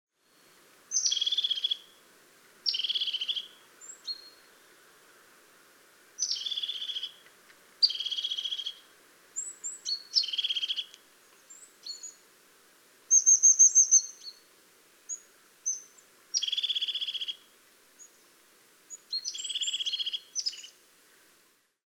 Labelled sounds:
European Crested Tit (Lophophanes cristatus)
- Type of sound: call
- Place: Kalmthout, Antwerpen, Vlaanderen, Belgium
- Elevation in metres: 20
- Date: 2018-01-30 11:00